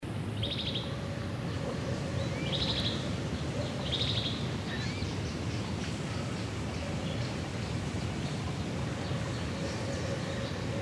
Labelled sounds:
Tyrannine Woodcreeper (Dendrocincla tyrannina)
- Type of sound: call, song
- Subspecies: tyrannina
- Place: Carchi: Loma Laurel, Ecuador
- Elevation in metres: 2350
- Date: 1997-08-13 17:55